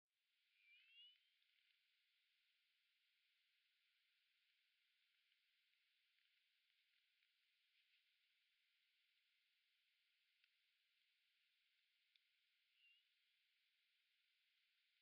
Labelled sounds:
Dupont's Lark (Chersophilus duponti)
- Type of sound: call
- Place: Timoneda d'Alfés, Lleida, Catalonia, Spain
- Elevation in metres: 190
- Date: 2022-04-03 02:30
- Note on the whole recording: 8 calls